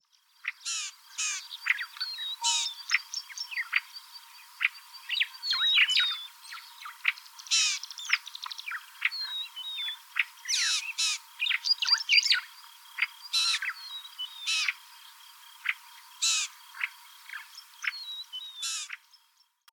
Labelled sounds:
Brown-crowned Tchagra (Tchagra australis)
- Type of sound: call
- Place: Maquassi Hills Local Municipality (near Wolmaransstad), Southern DC, North West, South Africa
- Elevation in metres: 1400
- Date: 2021-02-20 06:30
- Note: Calling from thorny bush, low on the ground